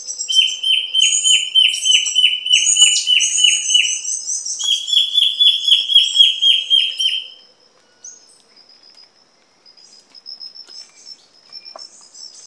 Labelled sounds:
Zeledon's Antbird (Percnostola zeledoni)
- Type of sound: song